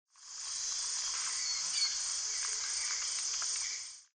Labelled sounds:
Red-thighed Sparrowhawk (Accipiter erythropus)
- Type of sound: call
- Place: Bobiri Butterfly Reserve, Ghana
- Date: 2022-03-12 17:30
- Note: Interaction call between two birds